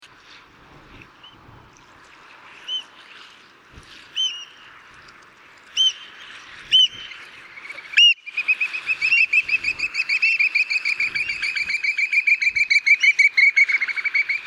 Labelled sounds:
Blackish Oystercatcher (Haematopus ater)
- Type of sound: call
- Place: Peeble Island, Falkland Island, United Kingdom
- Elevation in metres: 40
- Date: 2013-11-26 08:00